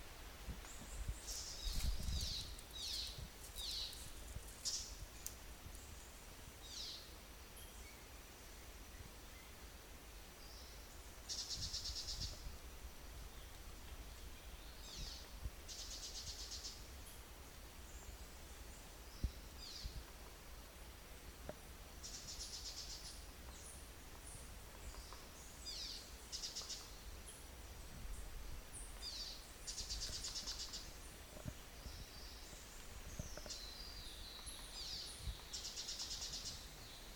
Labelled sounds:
Tawny-faced Gnatwren (Microbates cinereiventris)
- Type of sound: call
- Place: TCU Research Station, Costa Rica
- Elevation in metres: 650
- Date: 2011-03-16 10:00